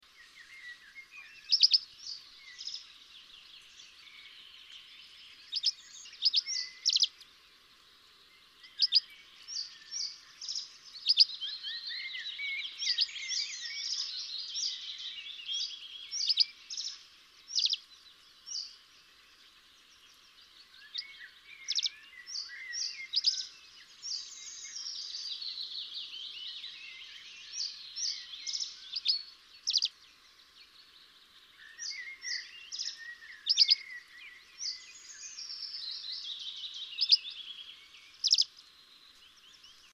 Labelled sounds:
Common Reed Bunting (Emberiza schoeniclus)
- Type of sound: song
- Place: Amperna, Brevik, Västergötland, Sweden
- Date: 2007-05-13
- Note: Simpel song